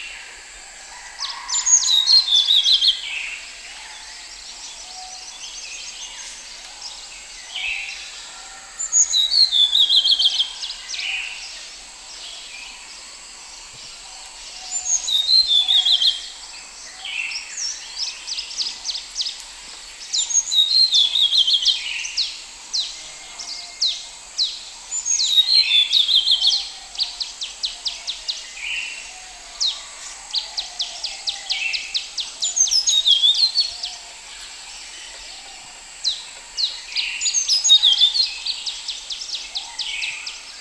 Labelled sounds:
Blue-throated Blue Flycatcher (Cyornis rubeculoides)